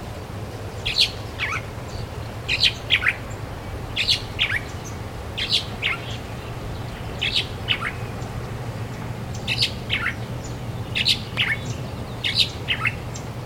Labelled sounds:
San Cristobal Mockingbird (Mimus melanotis)
- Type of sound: song